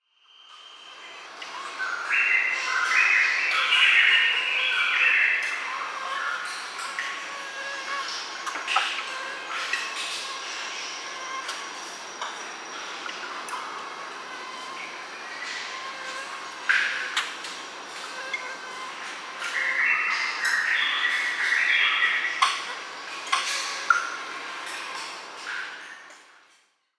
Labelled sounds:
Varied Honeyeater (Gavicalis versicolor)
- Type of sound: song
- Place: Mangrove Boardwalk, Cairns Qld, Australia
- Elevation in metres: 0
- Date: 2017-01-22 07:00